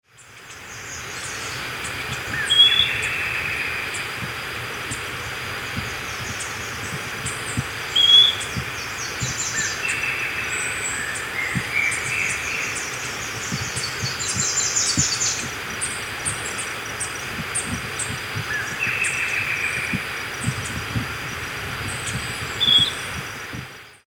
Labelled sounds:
Western Wood Pewee (Contopus sordidulus)
- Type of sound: call
- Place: Napo: 3 km NW Guagua Sumaco, Ecuador
- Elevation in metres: 1380
- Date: 1997-03-01 09:50